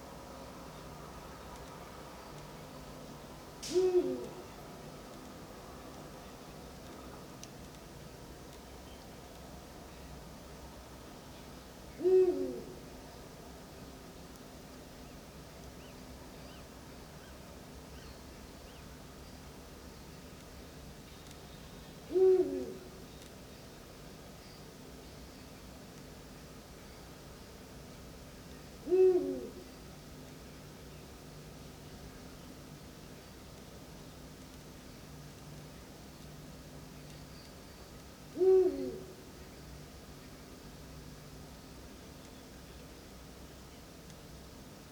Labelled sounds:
Eurasian Eagle-Owl (Bubo bubo)
- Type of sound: song